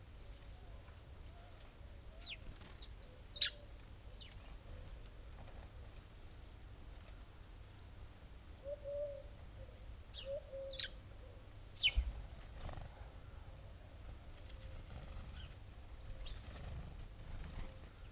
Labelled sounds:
House Sparrow (Passer domesticus)
- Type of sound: call
- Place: Ryedale District (near Helperthorpe), North Yorkshire, England, United Kingdom
- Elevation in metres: 80
- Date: 2014-12-25 08:56